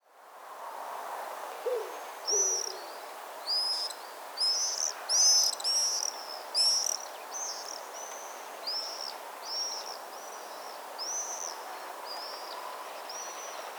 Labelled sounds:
Common Swift (Apus apus)
- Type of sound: call
- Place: Tartu, Tartu City, Tartu maakond, Estonia
- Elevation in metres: 70
- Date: 2023-07-30 21:00